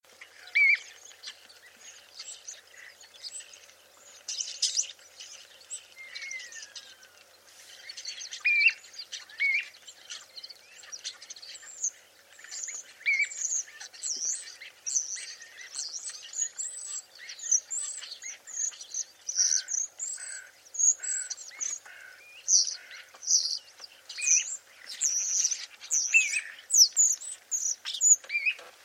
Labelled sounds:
Common Starling (Sturnus vulgaris)
- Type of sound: call, song
- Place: Vikran, Tromsø, Troms, Norway
- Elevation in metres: 0
- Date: 2014-08-31 14:00
- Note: Flock of starlings feeding in shoreline, + a C. Ringed plover Zoom H6 Telinga stereo